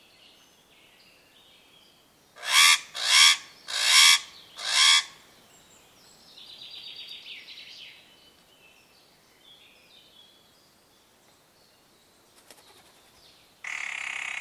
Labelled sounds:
Spotted Nutcracker (Nucifraga caryocatactes)
- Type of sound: call
- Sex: female, male
- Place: Stolowe Mts. National Park, Kłodzko County, Lower Silesian Voivodeship, Poland
- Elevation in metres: 750
- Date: 2014-05-07 05:30